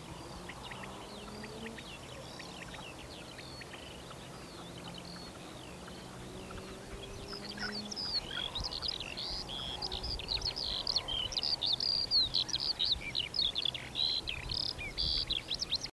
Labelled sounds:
Red-legged Partridge (Alectoris rufa)
- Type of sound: call